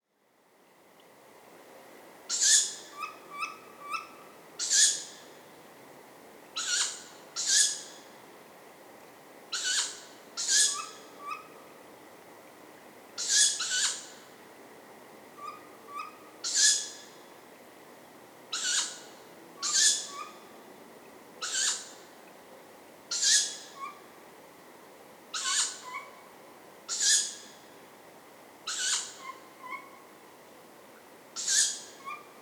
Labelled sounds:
Tawny Owl (Strix aluco)
- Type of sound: alarm call, begging call
- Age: adult, juvenile
- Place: Gmina Wyry (near Wyry), Powiat mikołowski, Śląskie, Poland
- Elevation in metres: 260
- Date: 2021-05-19 21:30